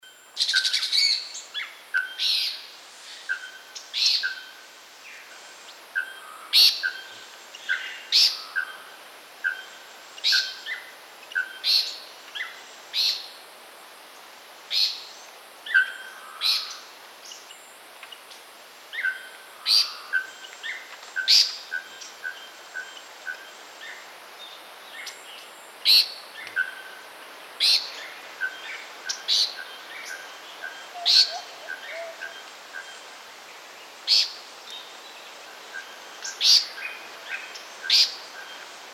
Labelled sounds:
Pale-browed Treehunter (Cichlocolaptes leucophrus)
- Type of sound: call
- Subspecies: holti
- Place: Serra da Bocaina, Bananal, São Paulo, Brazil
- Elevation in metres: 651
- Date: 1995-10-15 07:40